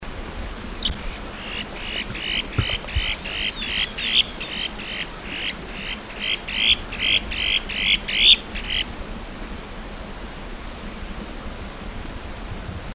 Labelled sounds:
Rufous-banded Miner (Geositta rufipennis)
- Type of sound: song
- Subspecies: fragai
- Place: La Rioja: near Tres Piedras, Serranías del Famatina, Argentina
- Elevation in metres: 3140
- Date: 2019-11-03 08:00